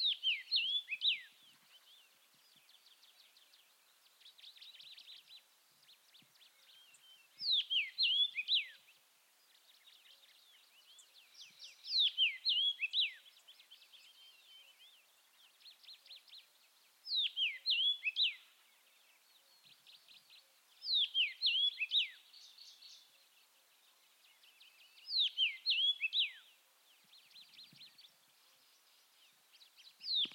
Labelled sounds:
Common Rosefinch (Carpodacus erythrinus)
- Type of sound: song